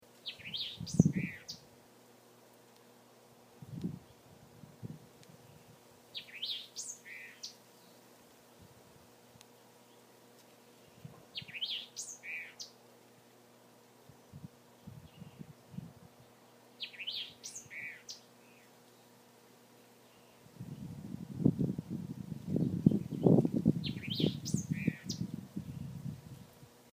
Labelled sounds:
Thick-billed Vireo (Vireo crassirostris)
- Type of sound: Faint response from several meters away, call, slight wind noise
- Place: Delphi, Rolling Harbour, South Abaco, Bahamas
- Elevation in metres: 20
- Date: 2013-03-21 11:30
- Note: Unmodified recording of bird calling from a few feet inside thick coppice, about 6 feet up; response from nearby. Gender unknown. Sun with gusty wind (minor interference on recording)